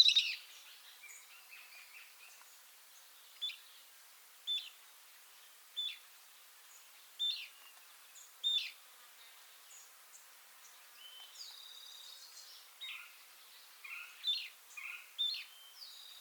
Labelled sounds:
Northern Beardless Tyrannulet (Camptostoma imberbe)
- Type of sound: call